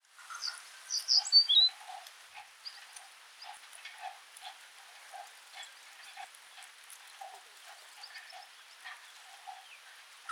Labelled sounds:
Crested Bunting (Emberiza lathami)
- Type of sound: song
- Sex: male
- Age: adult
- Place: Muang Ngan (valley), Xiangkhouang Province, Laos
- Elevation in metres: 1500
- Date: 2023-04-21 14:00